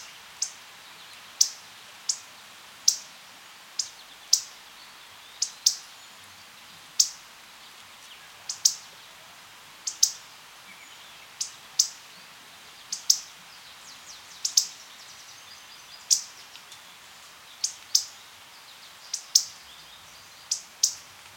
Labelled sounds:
Indigo Bunting (Passerina cyanea)
- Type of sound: alarm call